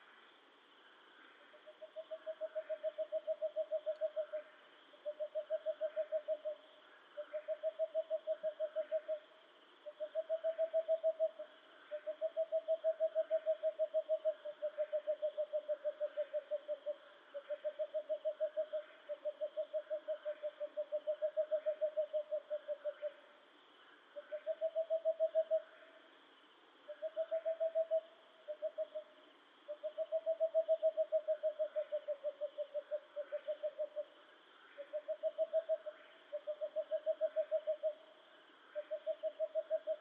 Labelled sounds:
Whiskered Screech Owl (Megascops trichopsis)
- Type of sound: song